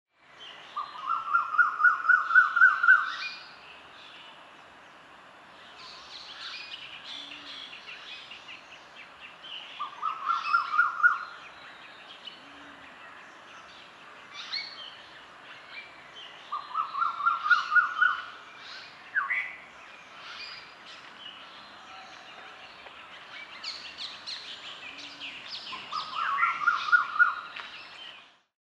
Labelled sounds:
Asian Koel (Eudynamys scolopaceus)
- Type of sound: song
- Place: Kitulgala tea plantations, Sri Lanka
- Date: 2016-03-21 17:00